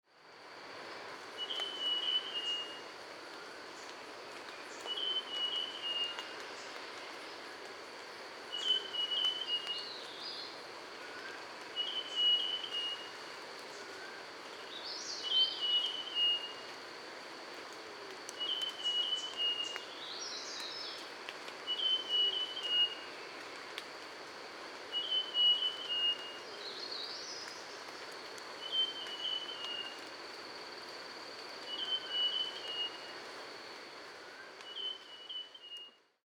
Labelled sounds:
Slaty Robin (Peneothello cyanus)
- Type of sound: song
- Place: Arfak Mountains, Vogelkop, Papua, Indonesia
- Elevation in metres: 1400
- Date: 2014-12-23 06:13
- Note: Rushing water in the background